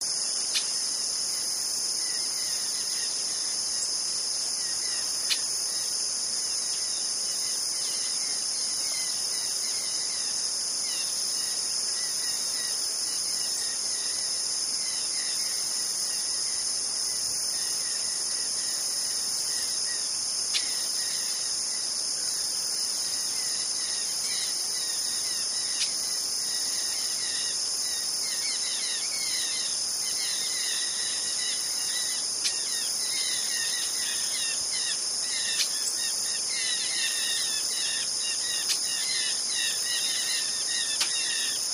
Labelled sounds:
Chestnut-capped Blackbird (Chrysomus ruficapillus)
- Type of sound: call
- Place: Arcos, Minas Gerais, Brazil
- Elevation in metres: 750
- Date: 2013-05-01 11:30